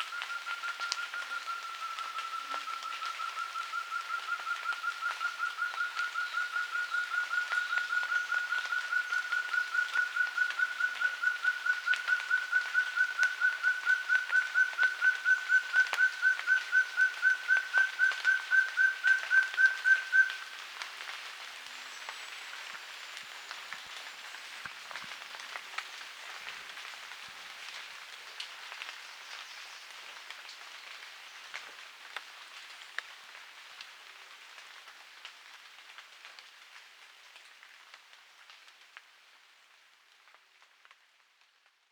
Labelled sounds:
Schwartz's Antthrush (Chamaeza turdina)
- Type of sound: song